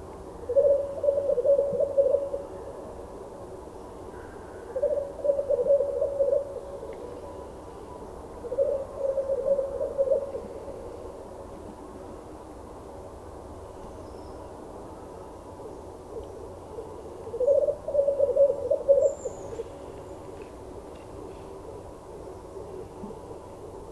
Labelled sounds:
Black Grouse (Lyrurus tetrix)
- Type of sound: song